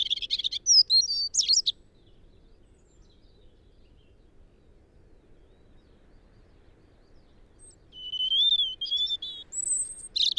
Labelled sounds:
European Robin (Erithacus rubecula)
- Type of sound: song